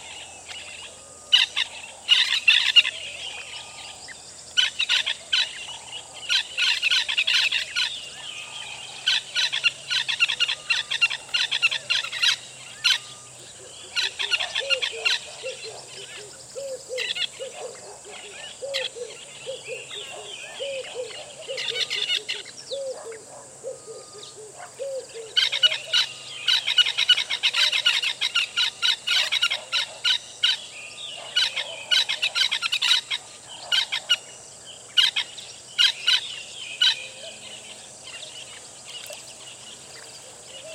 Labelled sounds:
Red-billed Buffalo Weaver (Bubalornis niger)
- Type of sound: song